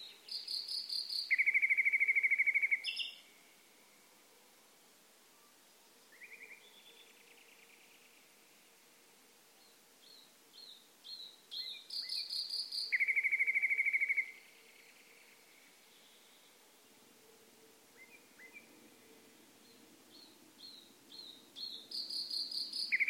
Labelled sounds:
Common Nightingale (Luscinia megarhynchos)
- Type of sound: song